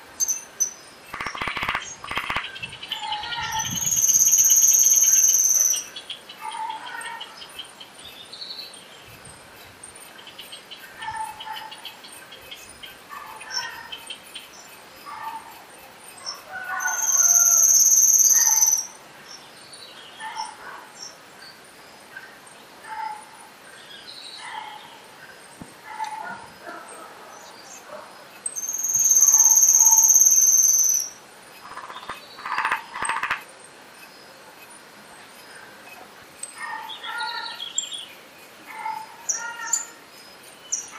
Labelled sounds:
White-wedged Piculet (Picumnus albosquamatus)
- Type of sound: drumming, song
- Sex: male
- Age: adult
- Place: Reserva do Setor Sítio de Recreio Caraíbas-Goiânia, Goiás, Brazil
- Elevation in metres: 750
- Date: 2020-03-14 8:55